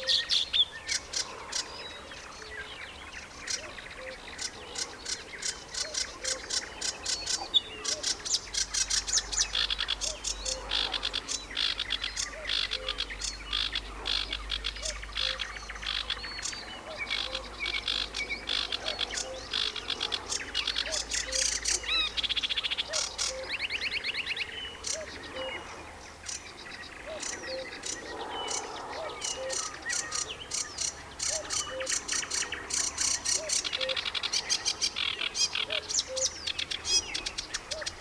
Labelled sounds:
Sedge Warbler (Acrocephalus schoenobaenus)
- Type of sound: song